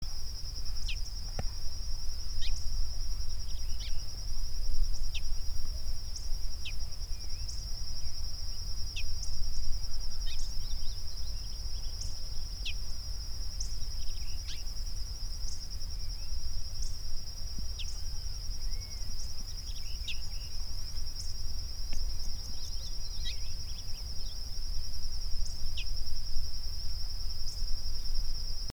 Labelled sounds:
Rusty-collared Seedeater (Sporophila collaris)
- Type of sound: call
- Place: Dunas, área de proteção ambiental, Las Acácias - Pelotas, Rio Grande do Sul, Brazil
- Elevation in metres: 0
- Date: 2008-12-06 09:13